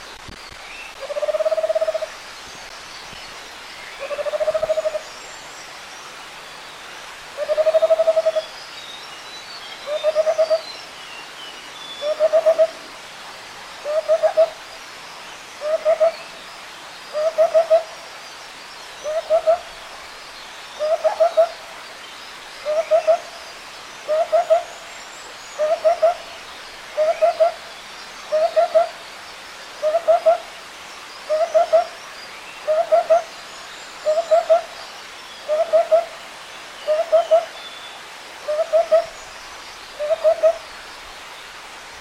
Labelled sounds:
Brown-throated Barbet (Psilopogon corvinus)
- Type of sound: song
- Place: Gunung Gede National Park, Java, Indonesia
- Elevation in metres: 1800
- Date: 2014-09-30 07:30